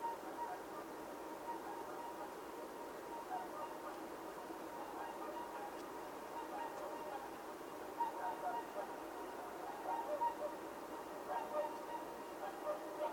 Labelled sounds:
Whooper Swan (Cygnus cygnus)